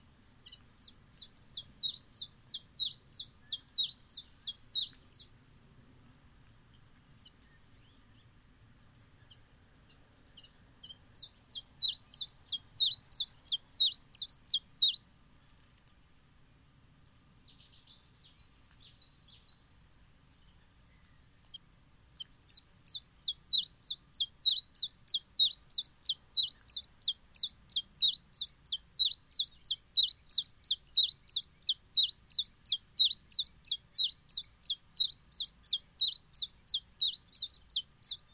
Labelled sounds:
Common Chiffchaff (Phylloscopus collybita)
- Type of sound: song
- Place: Gonfreville-l'Orcher, Seine-Maritime, Normandie, France
- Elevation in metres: 10
- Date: 2019-04-22 17:00